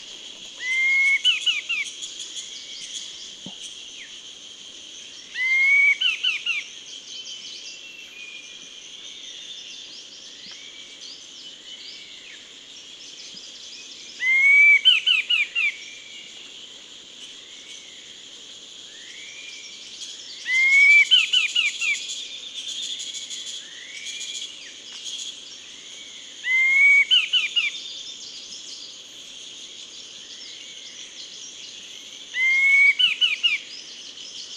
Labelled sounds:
Red-tailed Laughingthrush (Trochalopteron milnei)
- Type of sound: call
- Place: Baihualing, Gaoligongshan, Yunnan, China
- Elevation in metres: 2600
- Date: 2014-04-26 09:58